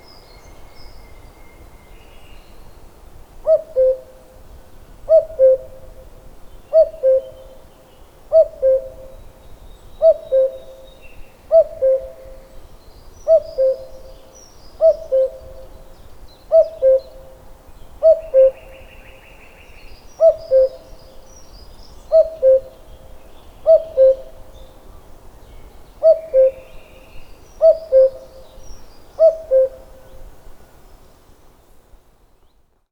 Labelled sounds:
Common Cuckoo (Cuculus canorus)
- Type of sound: song